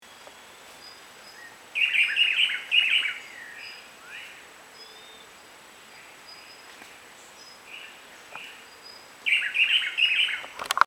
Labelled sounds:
Blue Manakin (Chiroxiphia caudata)
- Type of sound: song
- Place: Baixo Fruteira - Laurentino - Santa Catarina, Brazil
- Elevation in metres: 390
- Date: 2008-10-03 14:30